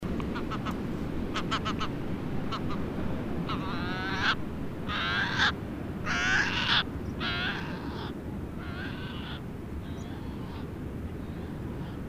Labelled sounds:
Audouin's Gull (Ichthyaetus audouinii)
- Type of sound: flight call, alarm
- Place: Platja de Migjorn, Delta de l'Ebre, Catalunya, Spain
- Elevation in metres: 0
- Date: 2010-03-29 14:10